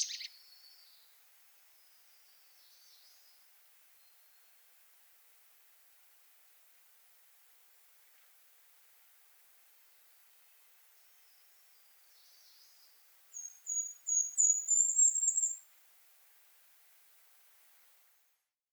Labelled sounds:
Golden-crowned Kinglet (Regulus satrapa)
- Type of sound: song